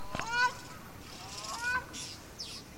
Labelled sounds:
Grey Crowned Crane (Balearica regulorum)
- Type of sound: song
- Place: Ol Pajeta Conservancy, Laikipia, Kenya
- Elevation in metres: 1800
- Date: 2015-05-02 08:30